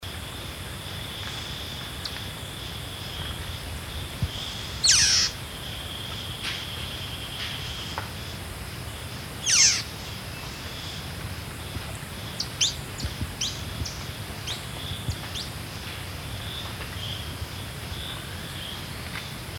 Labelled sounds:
Slaty Antwren (Myrmotherula schisticolor)
- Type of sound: call
- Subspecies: interior
- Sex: female
- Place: Morona-Santiago: w-slope Cord. de Cutucú, Ecuador
- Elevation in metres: 1425
- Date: 2002-08-18 10:10